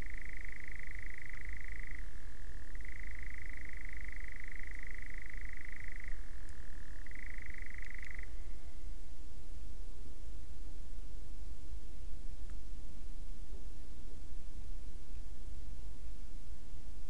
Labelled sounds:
European Nightjar (Caprimulgus europaeus)
- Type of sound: call